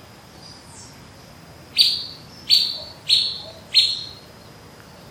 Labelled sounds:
Olivaceous Woodcreeper (Sittasomus griseicapillus)
- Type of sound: call
- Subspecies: reiseri
- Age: adult
- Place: Setor Samambaia, mata seca, perto da UFG-Agronomia, Goiânia-Goiás, Brazil
- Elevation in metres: 750
- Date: 2022-02-15 7:10